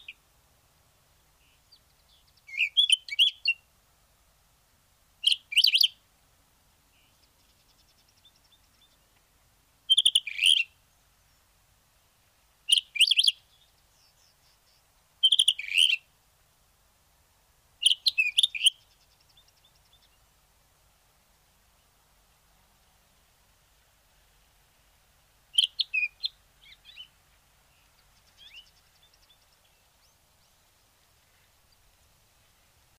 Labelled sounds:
Rufous-tailed Scrub Robin (Cercotrichas galactotes)
- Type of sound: song